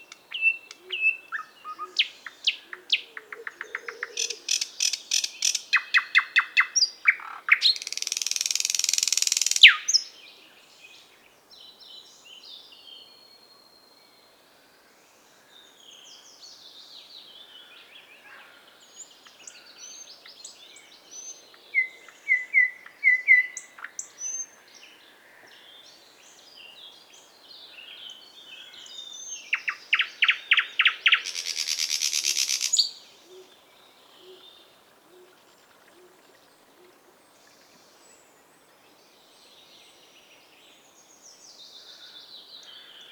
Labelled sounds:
Thrush Nightingale (Luscinia luscinia)
- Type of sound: song